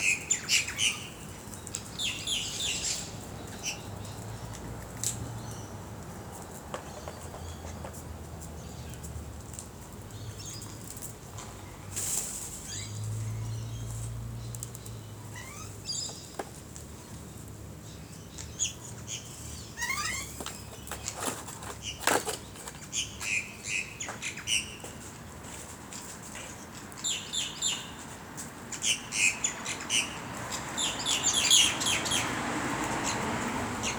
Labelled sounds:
Common Myna (Acridotheres tristis)
- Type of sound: song